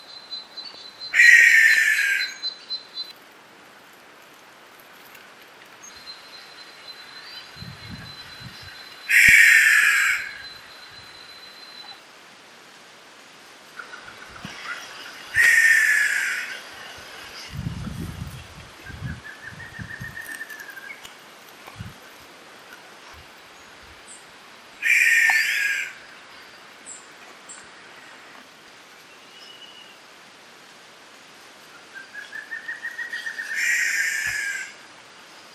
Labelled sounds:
Golden-green Woodpecker (Piculus chrysochloros)
- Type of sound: song
- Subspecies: paraensis
- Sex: male
- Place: Porto Franco, Maranhão Ecopousada Brasil, Brazil
- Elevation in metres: 280
- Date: 2019-07-13 12:21